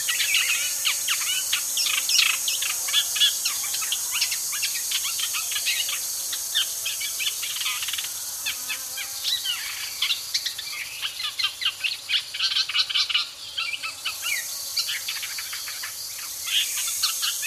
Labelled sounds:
Thick-billed Warbler (Arundinax aedon)
- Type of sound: song